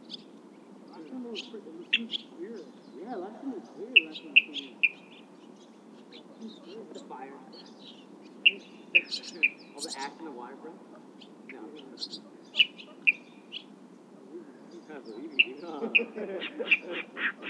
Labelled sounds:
Virginia Rail (Rallus limicola)